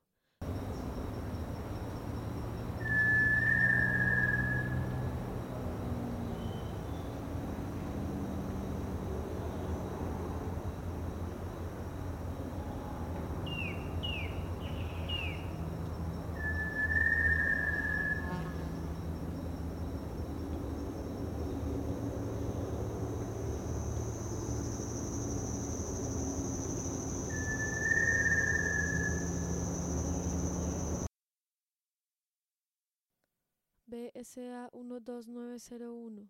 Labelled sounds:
Little Tinamou (Crypturellus soui)
- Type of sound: song
- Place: Reserva privada Yotoco, Yotoco, Valle del Cauca, Colombia
- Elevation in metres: 1600
- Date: 2003-05-30